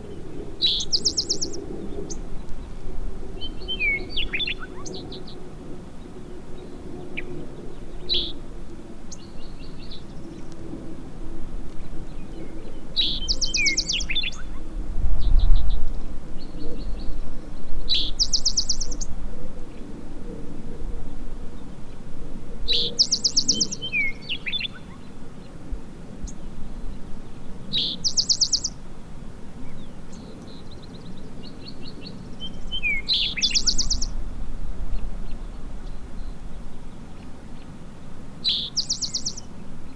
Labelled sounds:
Spotted Towhee (Pipilo maculatus)
- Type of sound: song